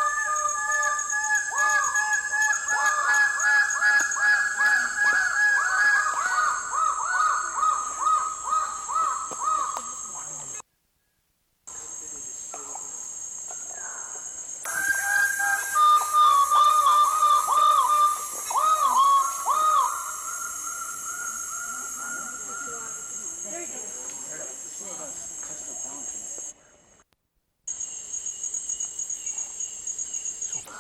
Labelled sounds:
Greater Bird-of-paradise (Paradisaea apoda)
- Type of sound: song